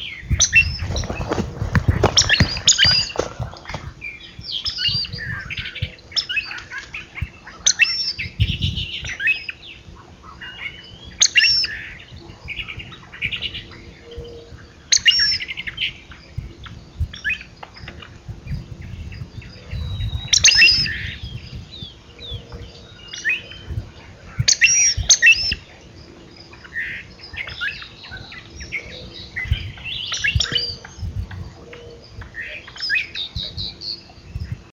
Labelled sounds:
Groove-billed Ani (Crotophaga sulcirostris)
- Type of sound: call